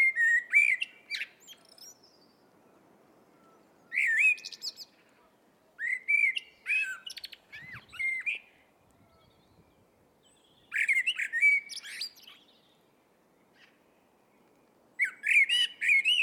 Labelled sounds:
Common Blackbird (Turdus merula)
- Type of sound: song